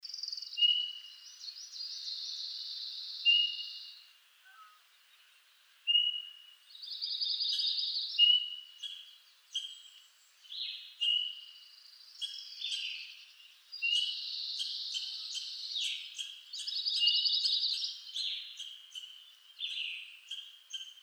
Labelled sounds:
Swainson's Thrush (Catharus ustulatus)
- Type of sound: call
- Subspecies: swainsoni
- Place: Trout Creek, Wells Gray Provincial Park, British Columbia, Canada
- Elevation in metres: 750
- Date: 2014-06-28 05:15
- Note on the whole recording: three types of call